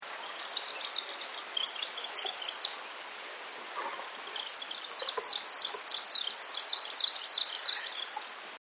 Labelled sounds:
White-winged Fairywren (Malurus leucopterus)
- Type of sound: song
- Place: Palm Valley, Finke Gorge NP, NT, Australia
- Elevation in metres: 610